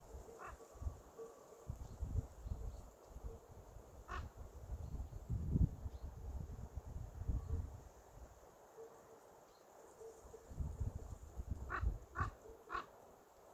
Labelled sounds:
Northern Raven (Corvus corax)
- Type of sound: flight call
- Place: San Giovanni in Fiore, Province of Cosenza, Calabria, Italy
- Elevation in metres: 600
- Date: 2022-02-09 12:03